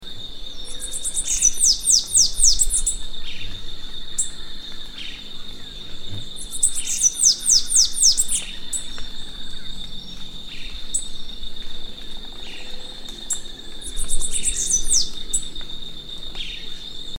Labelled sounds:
Bananaquit (Coereba flaveola)
- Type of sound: song
- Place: Reserva Ecológica de Guapi Açu (REGUA), RJ, Brazil
- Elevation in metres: 30
- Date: 2014-10-13 05:35